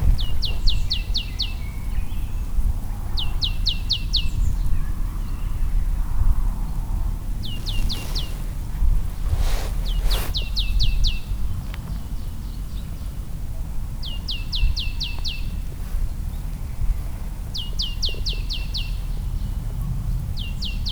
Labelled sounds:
Marsh Tit (Poecile palustris)
- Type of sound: song